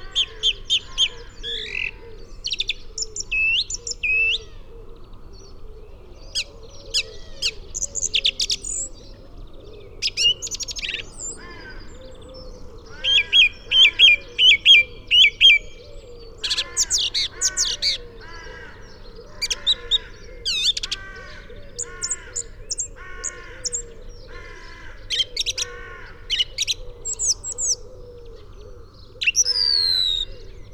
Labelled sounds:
Song Thrush (Turdus philomelos)
- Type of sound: song